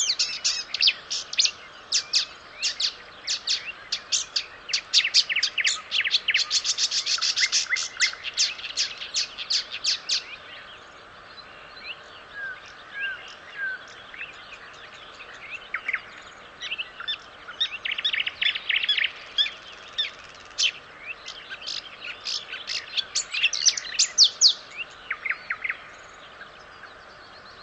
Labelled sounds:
Marsh Warbler (Acrocephalus palustris)
- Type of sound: song